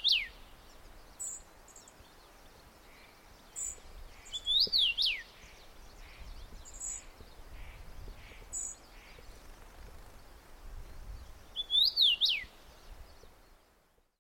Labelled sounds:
Common Rosefinch (Carpodacus erythrinus)
- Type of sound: song